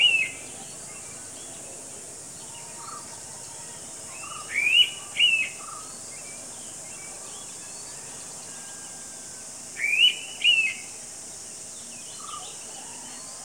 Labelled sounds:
Indian Pitta (Pitta brachyura)
- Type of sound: call
- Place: Chiplun, Ratnagiri, Maharashtra, India
- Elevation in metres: 10
- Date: 2014-05-25 05:00